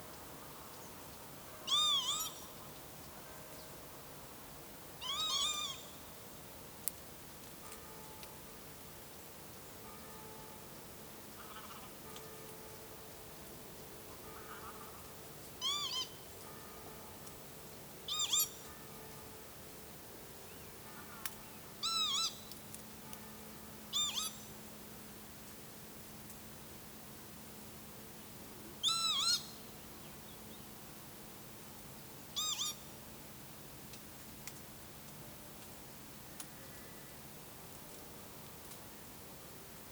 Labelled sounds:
Northern Lapwing (Vanellus vanellus)
- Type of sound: call, flight call
- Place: Suedsee, Laupheim, Biberach, Tübingen, Baden-Württemberg, Germany
- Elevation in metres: 500
- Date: 2023-09-10 08:00